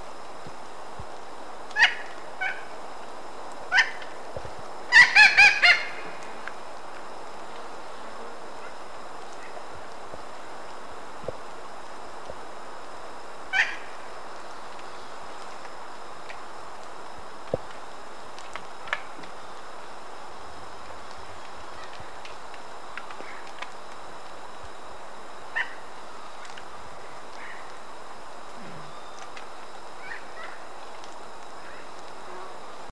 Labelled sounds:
Thick-billed Parrot (Rhynchopsitta pachyrhyncha)
- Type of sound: call